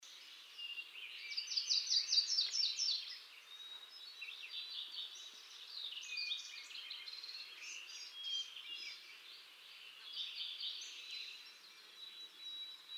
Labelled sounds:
Virginia's Warbler (Leiothlypis virginiae)
- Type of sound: song
- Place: Twilight Campground, Pinaleno Mountains, Graham County, Arizona, United States
- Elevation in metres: 2300
- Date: 2016-05-20 05:53
- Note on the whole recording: 2nd recording of two of this individual